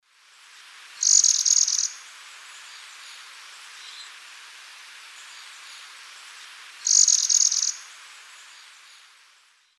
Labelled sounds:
White-sided Flowerpiercer (Diglossa albilatera)
- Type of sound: call
- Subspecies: albilatera
- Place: Napo: 'Cabañas San Isidro', 1-2 km SW Cosanga, Ecuador
- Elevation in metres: 2050
- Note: Moore et al. 2013: Bird Sounds of Ecuador DVD This call can also be given other than in response to playback